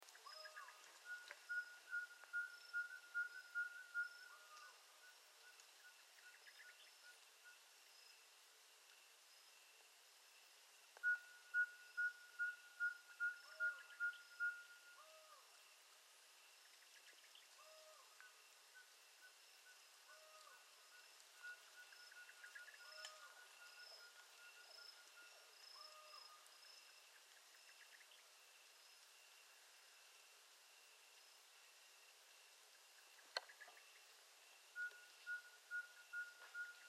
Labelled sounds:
Colima Pygmy Owl (Glaucidium palmarum)
- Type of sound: song
- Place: Panuco Road, Sinaloa, Mexico
- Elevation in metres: 600
- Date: 2019-04-19 06:05
- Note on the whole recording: another Glaucidium in the background; not seen